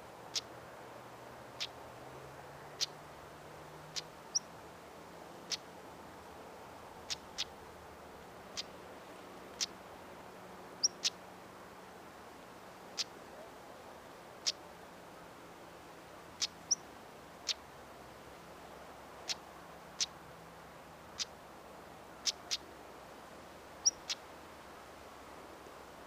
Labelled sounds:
European Stonechat (Saxicola rubicola)
- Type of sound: call